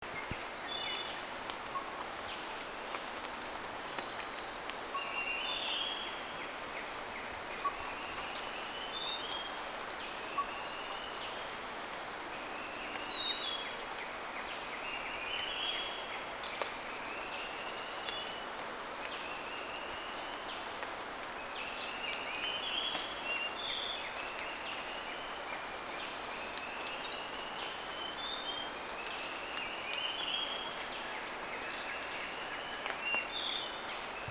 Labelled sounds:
Grey-chested Jungle Flycatcher (Cyornis umbratilis)
- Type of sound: song
- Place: Borneo Rainforest Lodge, Danum Valley, Sabah, Borneo, Malaysia
- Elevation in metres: 130
- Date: 2010-03-25 11:30